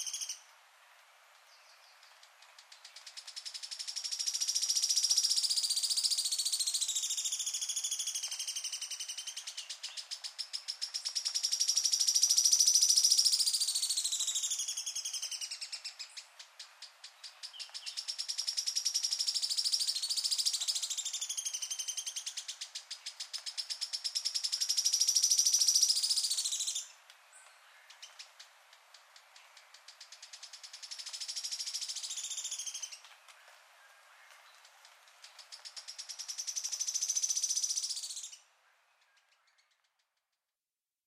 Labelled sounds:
Sharp-tailed Streamcreeper (Lochmias nematura)
- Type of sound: song